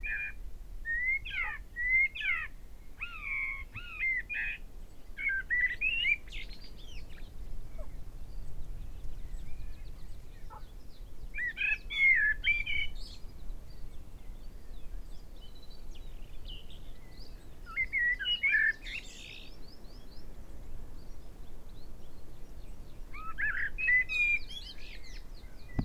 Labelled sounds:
Common Blackbird (Turdus merula)
- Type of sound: song
- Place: Paul da Pedreira do Cabo Da Praia, Praia da Vitória, Azores, Portugal
- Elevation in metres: 0
- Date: 2022-05-07 17:34